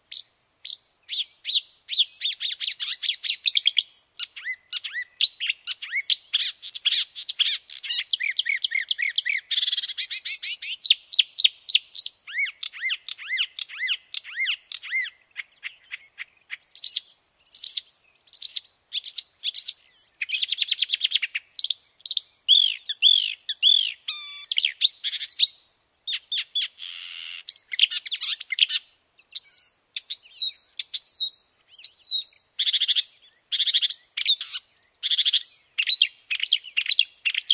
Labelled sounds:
Marsh Warbler (Acrocephalus palustris)